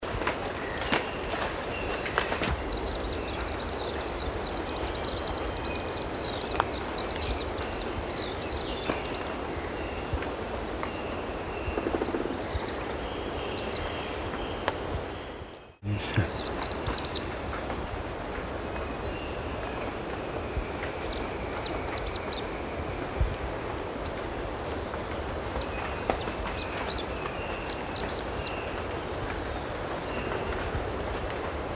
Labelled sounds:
Grey-rumped Swift (Chaetura cinereiventris)
- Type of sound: call
- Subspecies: occidentalis
- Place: Pichincha: Río Guaycuyacu, Ecuador
- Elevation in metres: 550
- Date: 2008-02-17 06:35
- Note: Over humid secondary forest